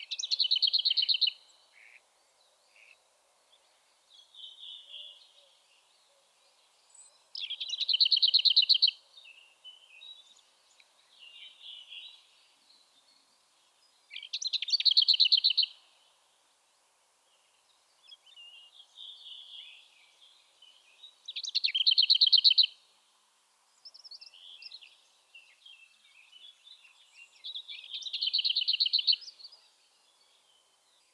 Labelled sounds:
Lesser Whitethroat (Curruca curruca)
- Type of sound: song